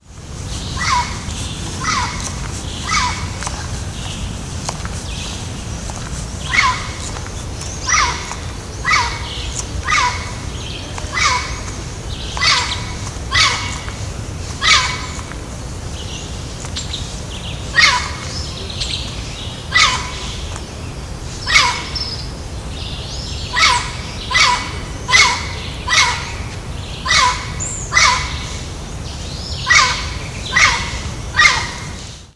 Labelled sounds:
Turquoise-fronted Amazon (Amazona aestiva)
- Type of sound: call
- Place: Ibirapuera Park, São Paulo city, São Paulo State, Brazil
- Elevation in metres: 750
- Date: 2012-12-07 09:00